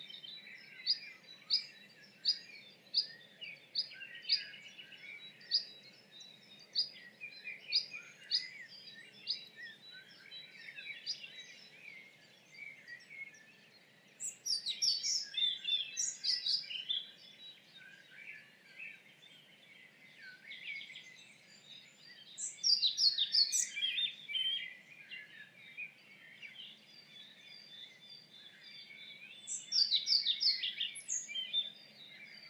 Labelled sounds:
European Pied Flycatcher (Ficedula hypoleuca)
- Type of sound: call, song
- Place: Oder-Spree (near Spreenhagen), Brandenburg, Germany
- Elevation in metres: 40
- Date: 2021-05-16 04:29